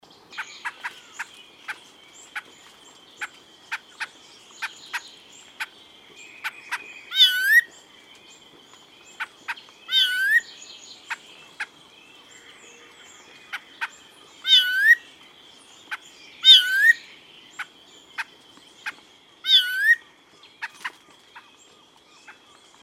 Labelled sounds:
Rufous-bellied Thrush (Turdus rufiventris)
- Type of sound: call
- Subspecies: rufiventris
- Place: 6km north of Perequê, RJ, Brazil
- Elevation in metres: 50
- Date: 2001-09-10 06:26
- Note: Two birds in a low tree in an overgrown banana plantation near humid forest. These are calls A and B in our DVD-ROM 'Birds of Brazil'